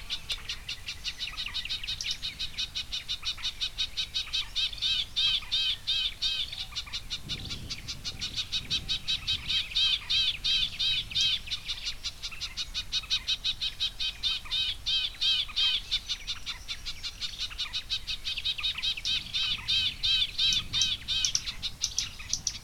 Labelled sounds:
Grey-eyed Greenlet (Hylophilus amaurocephalus)
- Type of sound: song